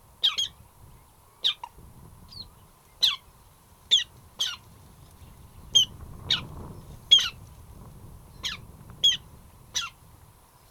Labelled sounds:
Virginia Rail (Rallus limicola)